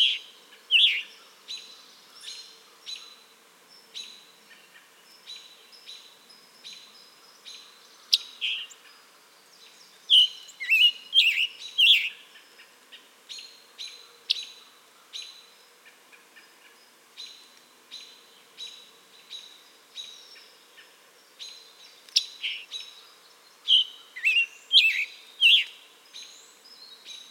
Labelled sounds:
Scarlet Tanager (Piranga olivacea)